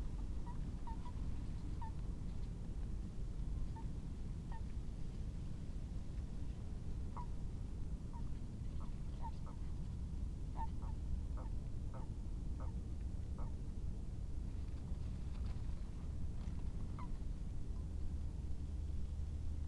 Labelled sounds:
Common Toad (Bufo bufo)
- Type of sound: advertisement call